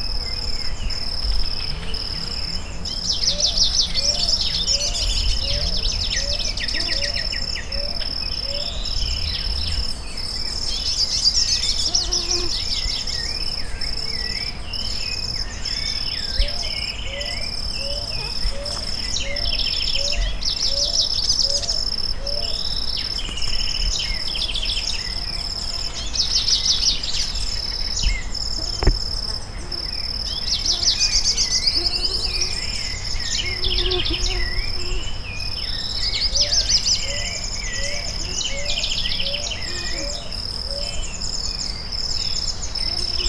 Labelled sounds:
Hooded Siskin (Spinus magellanicus)